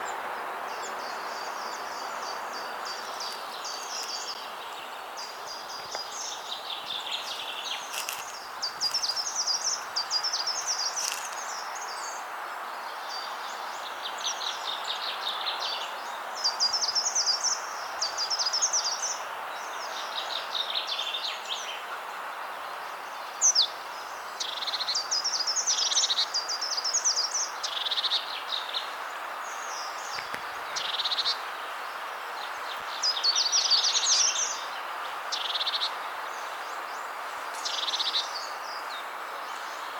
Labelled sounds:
Short-toed Treecreeper (Certhia brachydactyla)
- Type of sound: call, song
- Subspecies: mauritanica
- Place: Ifran, Ifrane Province, Fez-Meknès, Morocco
- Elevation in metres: 1700
- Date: 2018-04-04 11:30